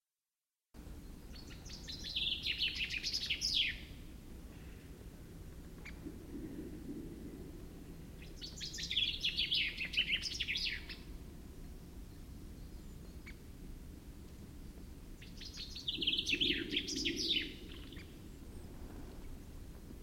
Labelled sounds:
Common Chaffinch (Fringilla coelebs)
- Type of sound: song
- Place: Vysoke Chvojno, Eastern Bohemia, Czech Republic
- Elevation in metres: 300
- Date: 2010-03-09 10:12